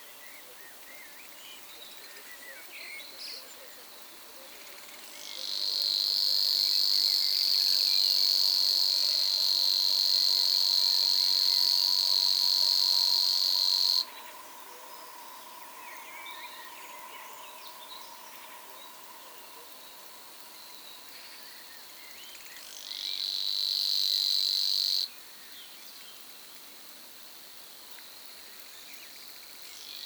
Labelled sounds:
Savi's Warbler (Locustella luscinioides)